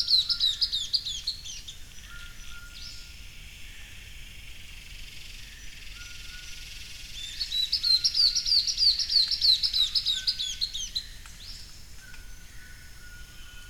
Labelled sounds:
Spot-backed Antbird (Hylophylax naevius)
- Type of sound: song